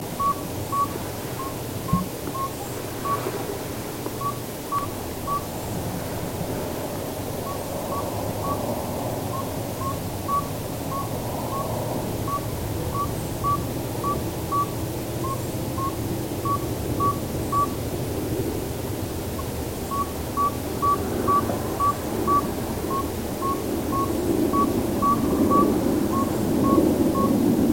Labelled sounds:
Northern Saw-whet Owl (Aegolius acadicus)
- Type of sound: begging call, call
- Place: Cougar Crest Trail, San Bernardino National Forest, San Bernardino County, California, United States
- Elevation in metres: 2100
- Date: 2015-03-29 19:25